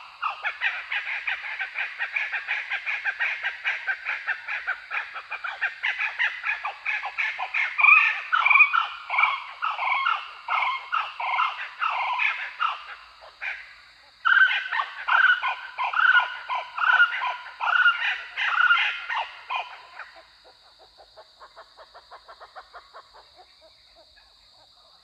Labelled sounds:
Blue-winged Kookaburra (Dacelo leachii)
- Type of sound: song